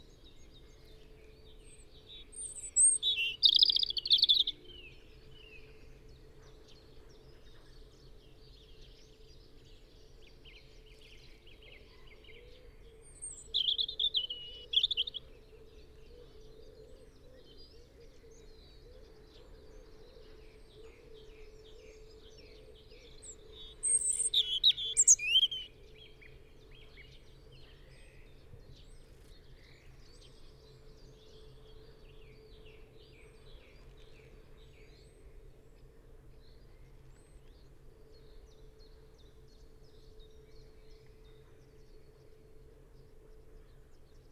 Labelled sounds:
European Robin (Erithacus rubecula)
- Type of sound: song
- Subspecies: melophilus
- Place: Ryedale District, (near West Lutton), North Yorkshire, England, United Kingdom
- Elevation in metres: 100
- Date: 2019-04-16 06:47